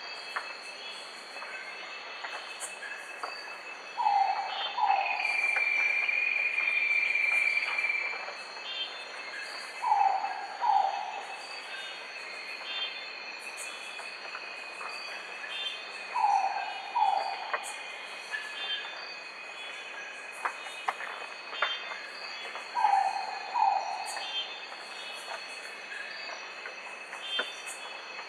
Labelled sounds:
Papuan Boobook (Ninox theomacha)
- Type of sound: song